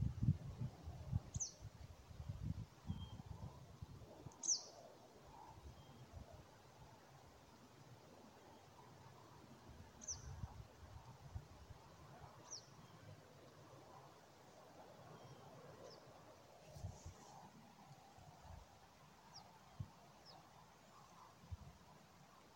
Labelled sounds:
Western Yellow Wagtail (Motacilla flava)
- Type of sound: flight call
- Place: Kupina, Općina Oprisavci, Brodsko-posavska županija, Croatia
- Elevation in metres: 80
- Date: 2021-08-25 11:00
- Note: flying over